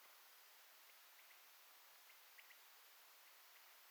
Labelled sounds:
Common Quail (Coturnix coturnix)
- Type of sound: call
- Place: Gruszeczka, milicki, Województwo dolnośląskie, Poland
- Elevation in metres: 120
- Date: 2020-06-24 23:22
- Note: Comments: Nocturnal recording. Recording modifications: HPF 1000 Hz, 12db. Modified using Audacity. Recorded using Olympus LS-P1. Habitat (inc. vegetation and level): Pine stand in a pine/spruce forest. Behaviour: N/A. Sex (with ID cues): N/A. Weather and other conditions: Partly cloudy night. Comments on other birds: None